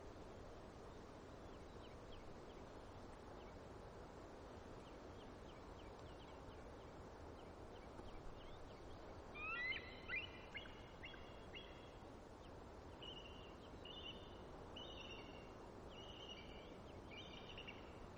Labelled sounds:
Bald Eagle (Haliaeetus leucocephalus)
- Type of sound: call
- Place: Narvak Lake North, Alaska, United States
- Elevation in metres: 186
- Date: 2014-06-23
- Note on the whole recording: On a steep, rocky slope about 2.4 kilometers south of the apex of Narvak Lake. The site was located about 40 meters from the western shoreline. Viereck Class I.C.3.a Mixed Spruce - Paper Birch Woodland